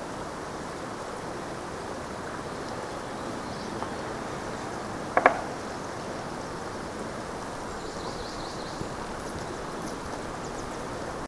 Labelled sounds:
Eurasian Three-toed Woodpecker (Picoides tridactylus)
- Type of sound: drumming